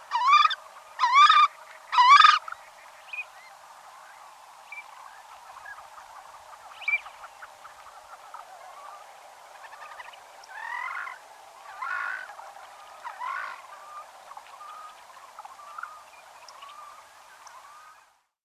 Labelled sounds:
Giant Coot (Fulica gigantea)